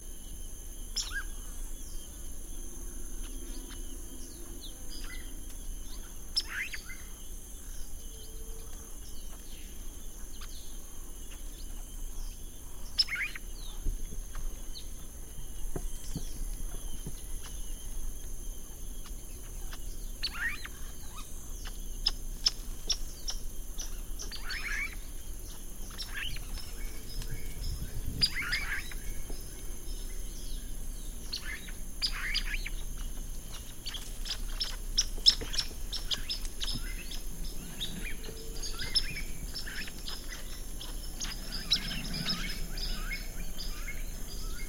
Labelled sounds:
Groove-billed Ani (Crotophaga sulcirostris)
- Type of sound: call
- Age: juvenile
- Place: Ixhuatlan del Sureste, Veracruz, Mexico
- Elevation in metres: 30
- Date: 2015-08-01 09:30